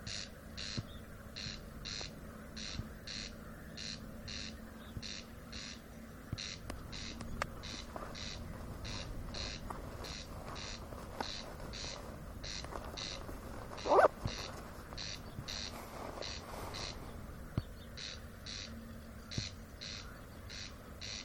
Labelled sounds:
Corn Crake (Crex crex)
- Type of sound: song